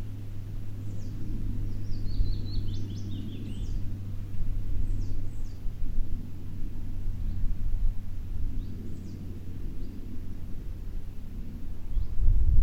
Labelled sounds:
Willow Warbler (Phylloscopus trochilus)
- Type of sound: song